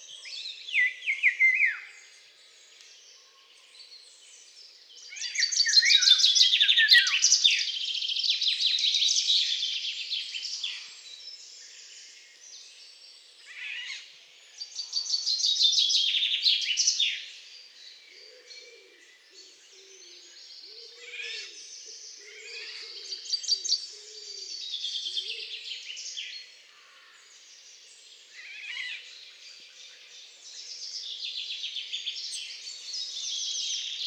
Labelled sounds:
Eurasian Golden Oriole (Oriolus oriolus)